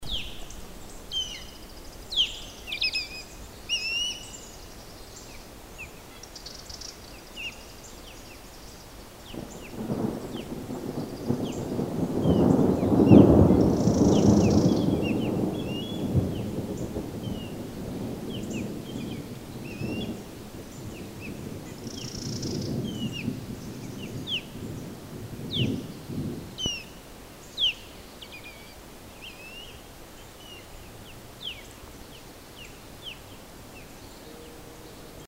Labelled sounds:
Western Osprey (Pandion haliaetus)
- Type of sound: call
- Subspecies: carolinensis
- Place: Blythe Ferry Goose Management Area, Birchwood, Tennessee, United States
- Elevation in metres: 200
- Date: 2011-06-18
- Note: Nice peel of thunder in the middle, neither snow, nor rain....should I really be pointing a long metal object at the sky right now!